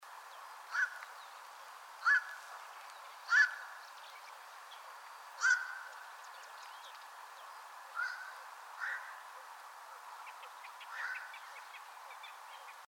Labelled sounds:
Black-crowned Night Heron (Nycticorax nycticorax)
- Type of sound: flight call
- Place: Asprokremmos Dam, Paphos, Cyprus
- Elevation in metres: 80
- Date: 2022-04-22 15:30